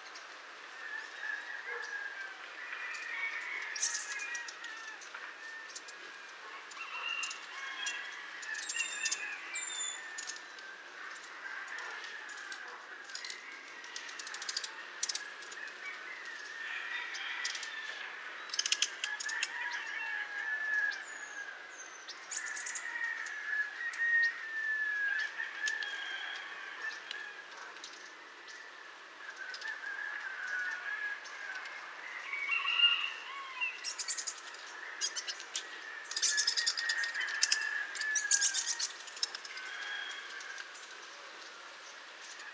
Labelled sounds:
Violet-crowned Hummingbird (Leucolia violiceps)